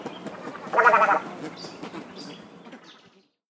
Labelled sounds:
Little Egret (Egretta garzetta)
- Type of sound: call
- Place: S´Albufera, Mallorca, Spain
- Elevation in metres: 0
- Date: 2018-04-08 07:30